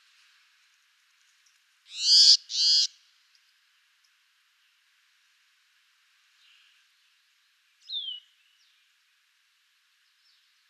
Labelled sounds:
Hutton's Vireo (Vireo huttoni)